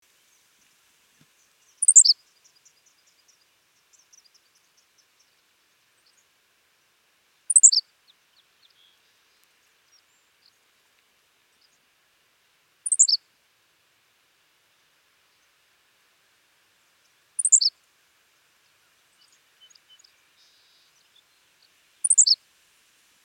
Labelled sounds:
Henslow's Sparrow (Centronyx henslowii)
- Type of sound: song
- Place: Murphy-Hanrehan Park Reserve, Dakota, Minnesota, United States
- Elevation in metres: 300
- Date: 2013-07-27 08:14